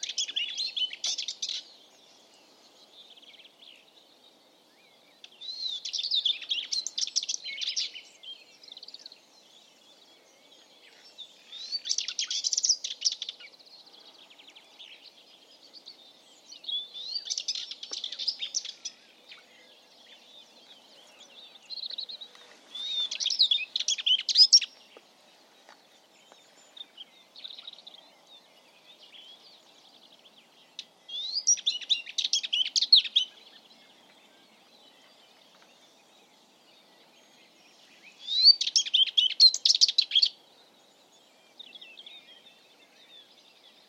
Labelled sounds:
Western Subalpine Warbler (Curruca iberiae)
- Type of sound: song